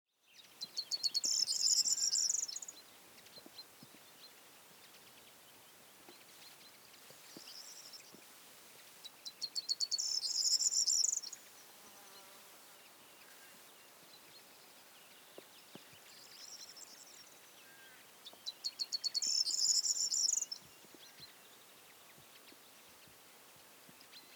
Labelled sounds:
Corn Bunting (Emberiza calandra)
- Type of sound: song
- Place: Darkesh, Maneh Va Samalqan, North Khorasan Province, Iran
- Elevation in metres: 1700
- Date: 2022-04-30 14:45